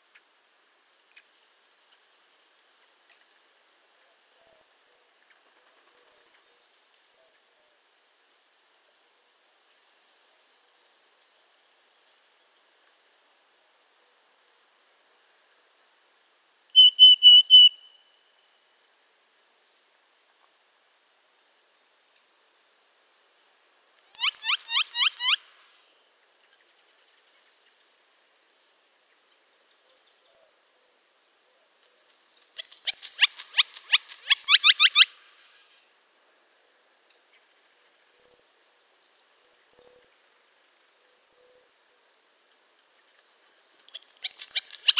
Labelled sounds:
Great-tailed Grackle (Quiscalus mexicanus)